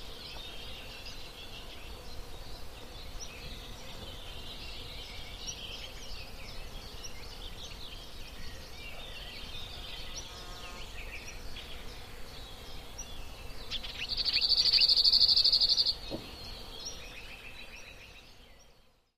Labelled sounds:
Cirl Bunting (Emberiza cirlus)
- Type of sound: song